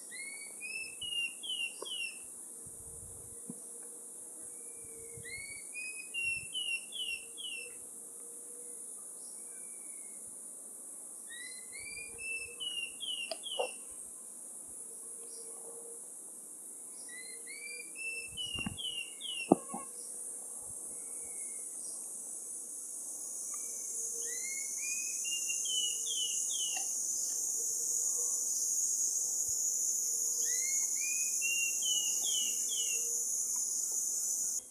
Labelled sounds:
Olivaceous Woodcreeper (Sittasomus griseicapillus)
- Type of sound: song